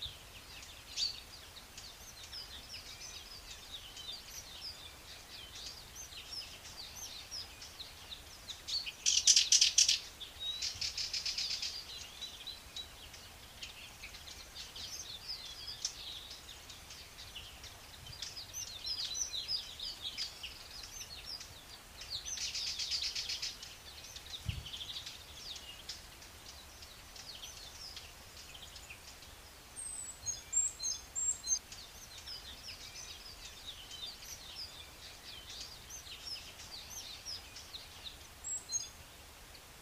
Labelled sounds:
Great Tit (Parus major)
- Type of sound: call